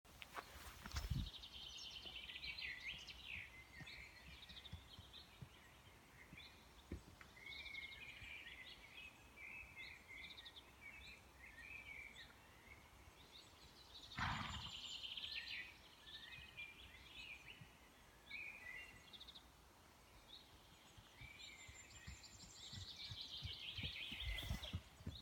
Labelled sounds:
Common Firecrest (Regulus ignicapilla)
- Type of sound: song
- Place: Uppsala, Uppsala, Uppsala län, Sweden
- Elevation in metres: 20
- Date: 2019-06-02 16:30
- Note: Singing after 14 respectively 20 seconds